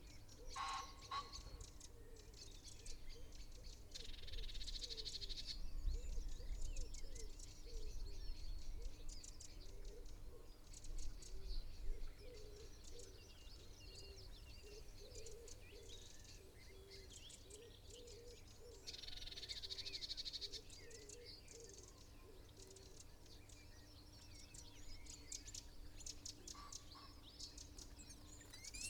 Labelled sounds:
Eurasian Blue Tit (Cyanistes caeruleus)
- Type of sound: call